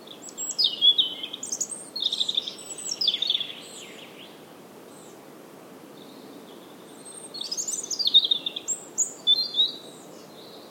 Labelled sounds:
European Robin (Erithacus rubecula)
- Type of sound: song